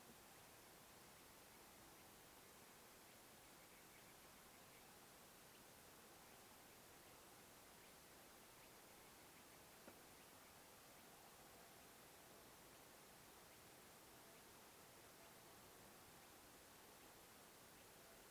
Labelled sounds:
Spotted Crake (Porzana porzana)
- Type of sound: song